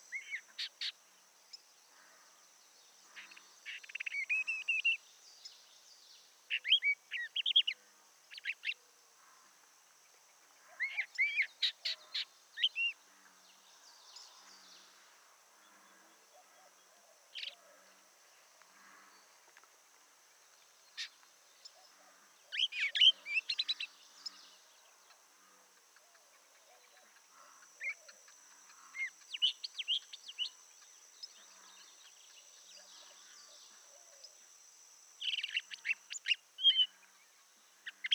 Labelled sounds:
Crissal Thrasher (Toxostoma crissale)